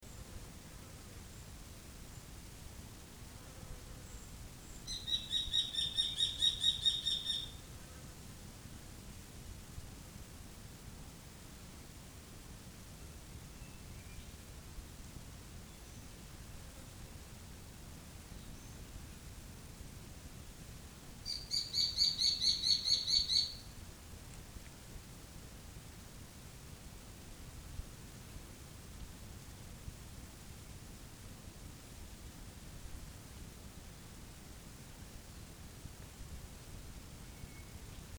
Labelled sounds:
Rufous Scrubbird (Atrichornis rufescens)
- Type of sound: song
- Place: Lamington National Park (near O'reilly), Queensland, Australia
- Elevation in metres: 900
- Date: 1992-12-03 08:30